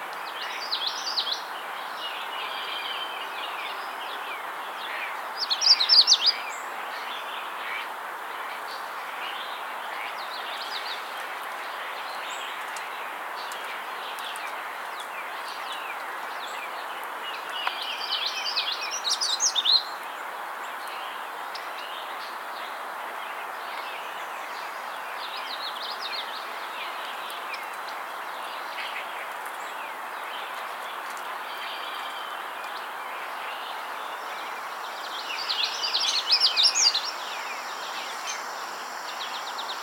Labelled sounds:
Magnolia Warbler (Setophaga magnolia)
- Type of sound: song